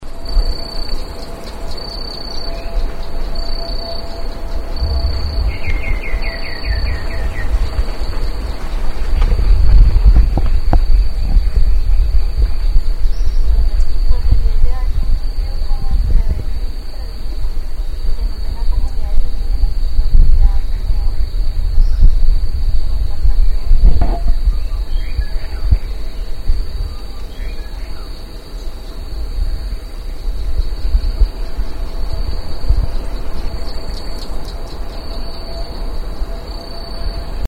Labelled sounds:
Pale-breasted Thrush (Turdus leucomelas)
- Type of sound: song
- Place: FARALLON DE MEDINA, Colombia
- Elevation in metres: 1700
- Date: 2009-09-15 08:00